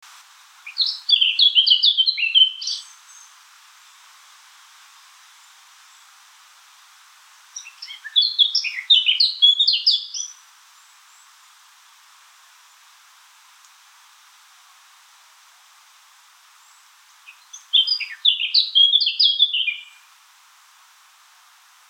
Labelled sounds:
Eurasian Blackcap (Sylvia atricapilla)
- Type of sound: song
- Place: Augsburg, Siebentischwald, east of past Behringer Hof, Germany
- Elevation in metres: 500
- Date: 2017-07-23 10:30